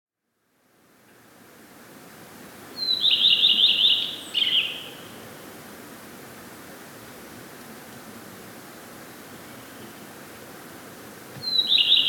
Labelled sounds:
Common Redstart (Phoenicurus phoenicurus)
- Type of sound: song
- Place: Älvdalen Municipality, Dalarna County, Sweden
- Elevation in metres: 700
- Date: 2022-05-30 03:30